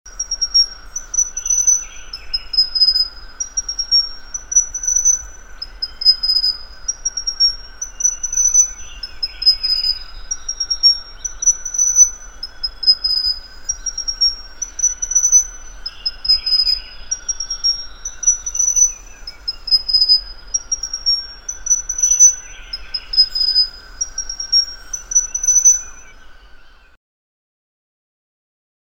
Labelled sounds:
Spotted Elachura (Elachura formosa)
- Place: Shemgang, Bhutan
- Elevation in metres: 1000
- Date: 2010-01-05